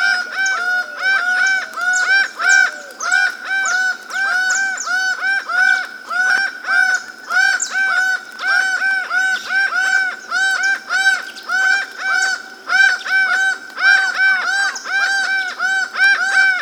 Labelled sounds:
Laughing Falcon (Herpetotheres cachinnans)